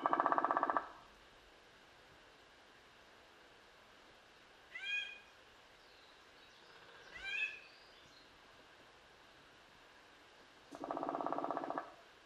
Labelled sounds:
Acorn Woodpecker (Melanerpes formicivorus)